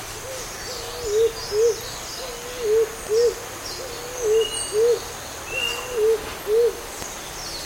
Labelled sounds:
Black-naped Fruit Dove (Ptilinopus melanospilus)
- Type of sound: song
- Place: Flores, East of Labuanbajo, Indonesia
- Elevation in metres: 360
- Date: 2015-07-30 09:30